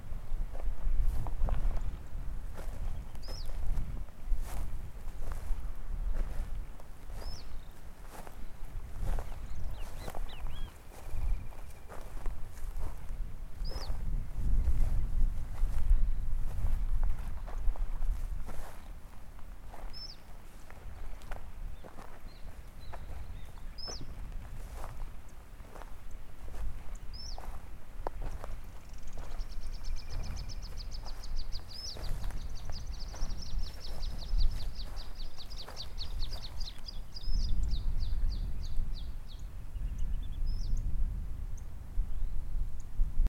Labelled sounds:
Southern Scrub Flycatcher (Sublegatus modestus)
- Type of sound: song